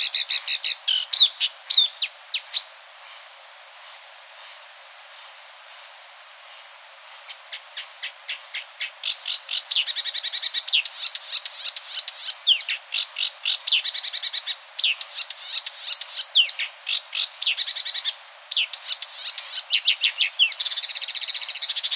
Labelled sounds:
Marsh Warbler (Acrocephalus palustris)